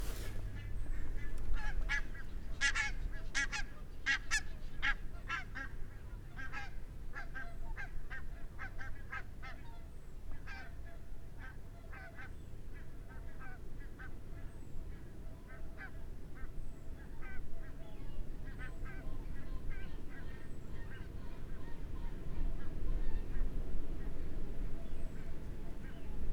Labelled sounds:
Barnacle Goose (Branta leucopsis)
- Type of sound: call, flight call
- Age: adult
- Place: Ruthwell, Dumfries and Galloway, Scotland, United Kingdom
- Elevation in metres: 10
- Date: 2022-02-03 08:06